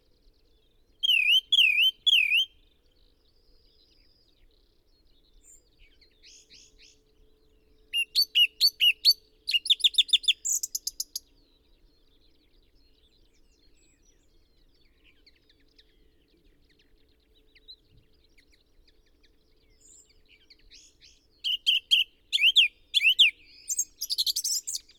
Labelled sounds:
Song Thrush (Turdus philomelos)
- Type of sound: song